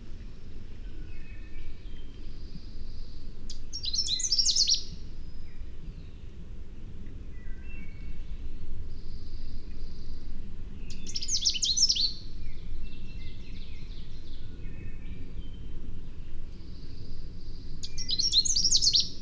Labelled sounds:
Canada Warbler (Cardellina canadensis)
- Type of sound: song